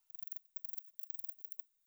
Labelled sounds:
Alpine Saw Bush-cricket (Barbitistes obtusus)
- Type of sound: calling song
- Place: Arrondissement de Nice (near Tende), Alpes-Maritimes, Provence-Alpes-Côte d'Azur, France
- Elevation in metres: 1700
- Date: 2023-08-23 08:00